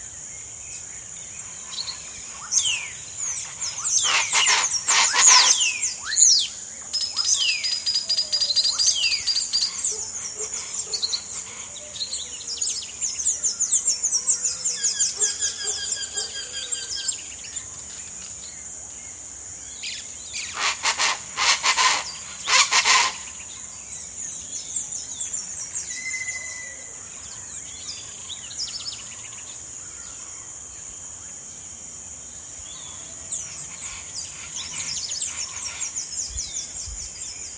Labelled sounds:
Plain Chachalaca (Ortalis vetula)
- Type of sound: call